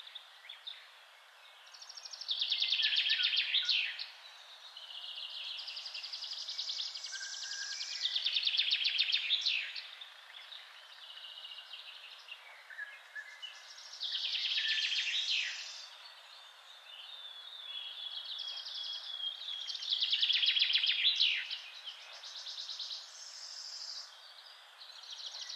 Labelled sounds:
Common Chaffinch (Fringilla coelebs)
- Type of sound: song